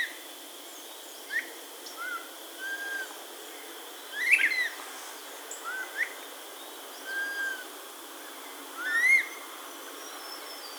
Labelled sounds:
Swainson's Flycatcher (Myiarchus swainsoni)
- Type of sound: song